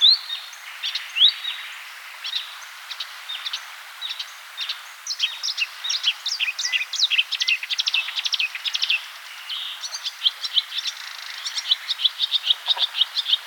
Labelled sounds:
Marsh Warbler (Acrocephalus palustris)
- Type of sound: song